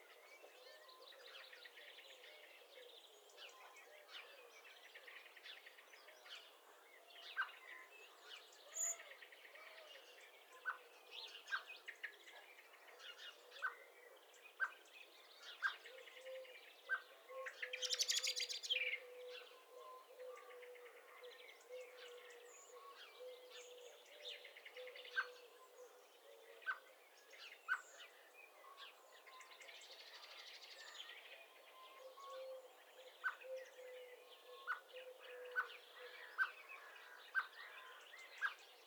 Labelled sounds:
Common Blackbird (Turdus merula)